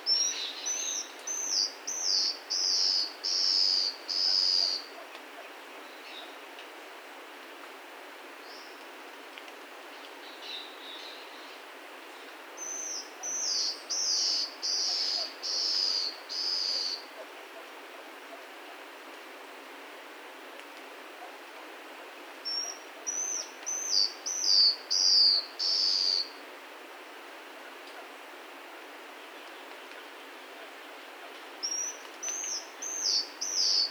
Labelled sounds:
Scaled Antbird (Drymophila squamata)
- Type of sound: song